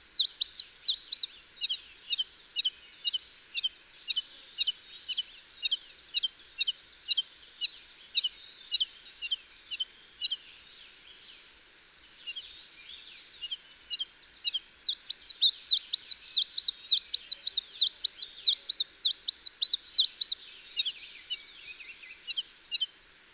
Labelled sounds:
Common Chiffchaff (Phylloscopus collybita)
- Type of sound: song